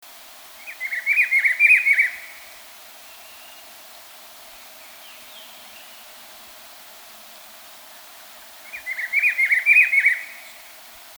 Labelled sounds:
Rufous-browed Peppershrike (Cyclarhis gujanensis)
- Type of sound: song
- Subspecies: ochrocephala
- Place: Monte Alegre, Telêmaco Borba, Paraná, Brazil
- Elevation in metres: 850
- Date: 2016-08-10 07:00